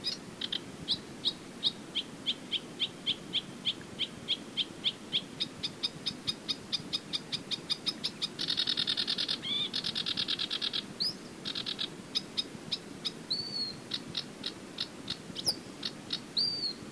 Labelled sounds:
Sedge Warbler (Acrocephalus schoenobaenus)
- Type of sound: song